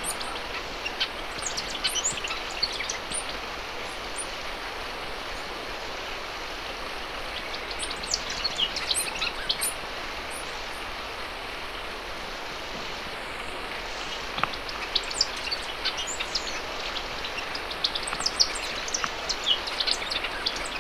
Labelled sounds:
Golden-rumped Euphonia (Chlorophonia cyanocephala)
- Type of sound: song